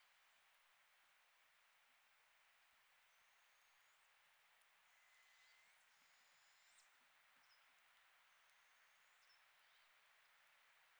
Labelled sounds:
Northern Hawk-Owl (Surnia ulula)